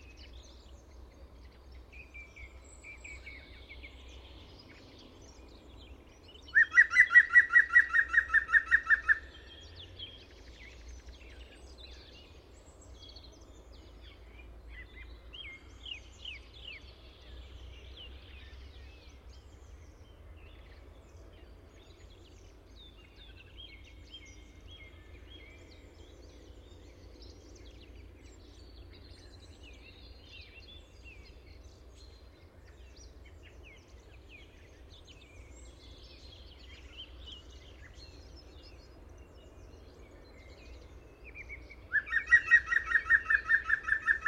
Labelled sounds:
European Green Woodpecker (Picus viridis)
- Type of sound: call